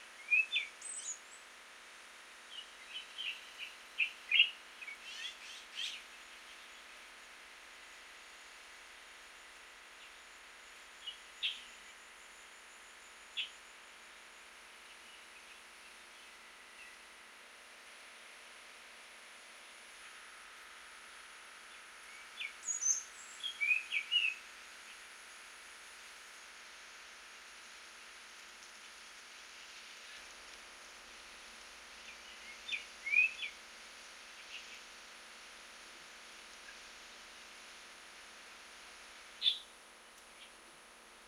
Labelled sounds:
Japanese Thrush (Turdus cardis)
- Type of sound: song